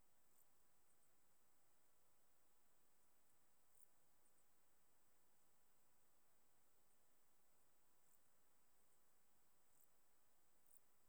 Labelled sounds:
Stal's Saddle Bush-cricket (Lluciapomaresius stalii)
- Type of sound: calling song
- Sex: male
- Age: adult
- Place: (Castilla y León: Avila) Puerto del Pico 17 july 2019 loc 1, Spain
- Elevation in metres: 1400
- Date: 2019-07-17 14:16